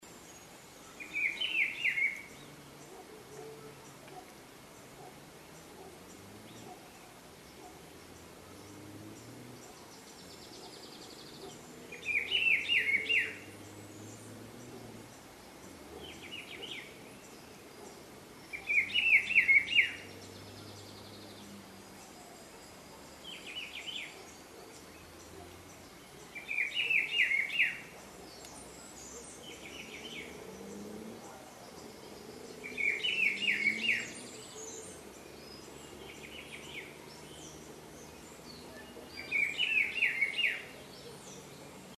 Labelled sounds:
Rufous-browed Peppershrike (Cyclarhis gujanensis)
- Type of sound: song
- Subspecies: virenticeps
- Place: Parque Universitario (PUEAR), Universidad Nacional de Loja, Loja, Ecuador
- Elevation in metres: 2300
- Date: 2012-04-28 08:30